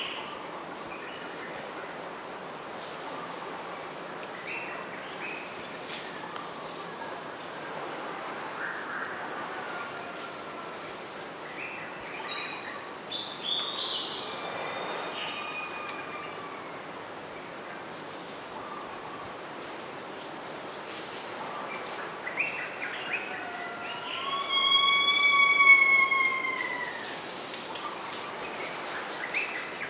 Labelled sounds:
Philippine Megapode (Megapodius cumingii)
- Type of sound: song